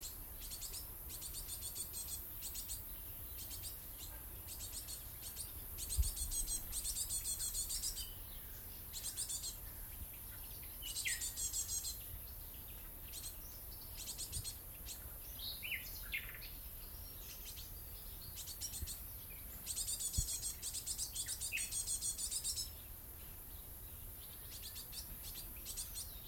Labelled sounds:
Great Tit (Parus major)
- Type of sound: begging call
- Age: juvenile
- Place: Eğirdir, Eğirdir, Isparta, Turkey
- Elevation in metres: 900
- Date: 2021-07-01 11:37
- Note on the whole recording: The fledglings were begging their parents for food